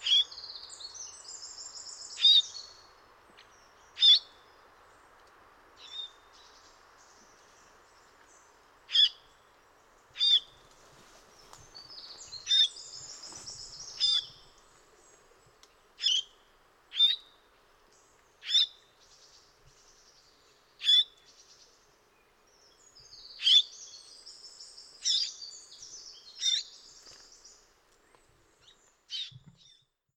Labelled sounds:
Willow Warbler (Phylloscopus trochilus)